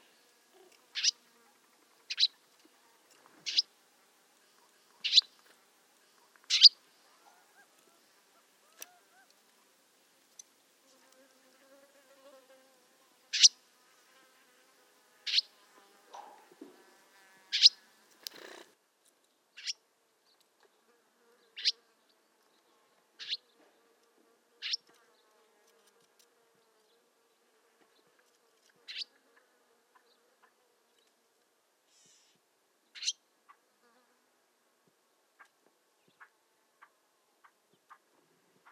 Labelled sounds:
Black-capped Gnatcatcher (Polioptila nigriceps)
- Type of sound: call